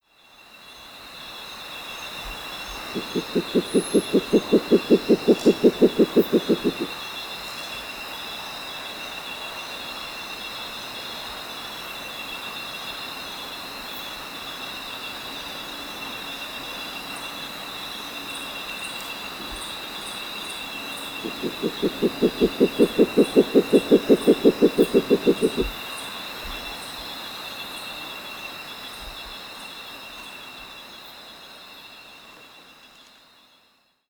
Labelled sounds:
Spectacled Owl (Pulsatrix perspicillata)
- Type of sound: alarm call, call
- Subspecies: pulsatrix
- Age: adult
- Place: Ruta Nacional 101, Parque Nacional Iguazú, Misiones, Argentina
- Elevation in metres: 220
- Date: 2021-03-12 22:30